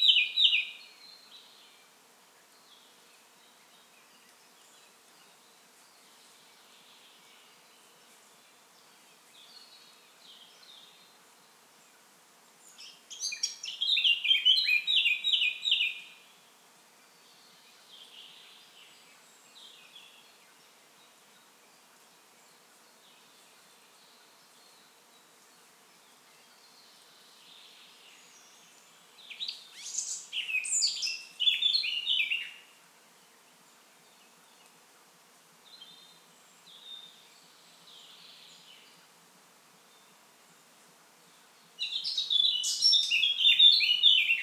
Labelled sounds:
Eurasian Blackcap (Sylvia atricapilla)
- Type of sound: song